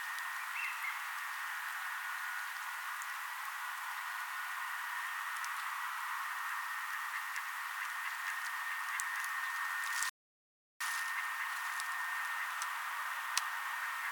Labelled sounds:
American Wigeon (Mareca americana)
- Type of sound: call
- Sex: male
- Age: adult
- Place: Mountainside, Union County, New Jersey, United States
- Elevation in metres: 30
- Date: 2022-03-11 10:00